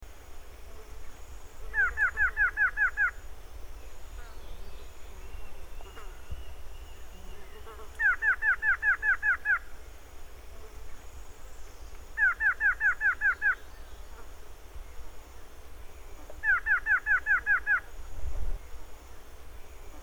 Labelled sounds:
Variable Antshrike (Thamnophilus caerulescens)
- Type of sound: song
- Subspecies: caerulescens
- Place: Forestal Belga (Cruce Caballero), San Pedro, Misiones, Argentina
- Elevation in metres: 420
- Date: 2019-10-13 10:00
- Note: BLL522-20 "AVES ARGENTINAS/AOP Inventario Fauna"